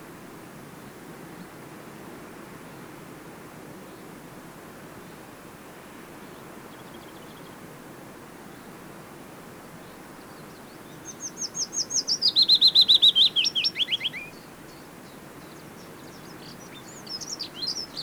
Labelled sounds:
Willow Warbler (Phylloscopus trochilus)
- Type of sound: song